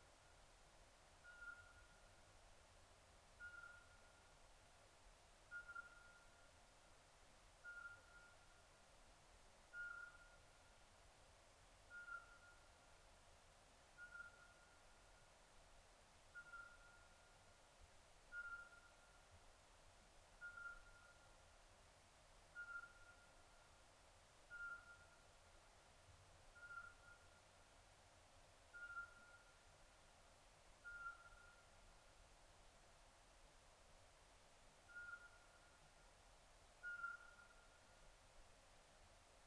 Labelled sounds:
Eurasian Pygmy Owl (Glaucidium passerinum)
- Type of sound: song